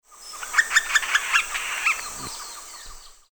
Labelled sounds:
Spot-breasted Woodpecker (Colaptes punctigula)
- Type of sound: canto
- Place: Ramal do Noca, Brazil
- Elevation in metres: 200
- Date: 2018-07-16 10:45